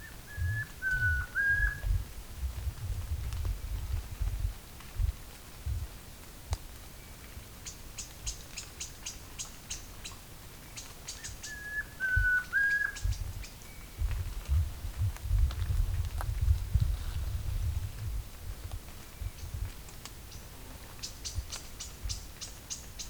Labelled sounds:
Chestnut-crowned Antpitta (Grallaria ruficapilla)
- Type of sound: song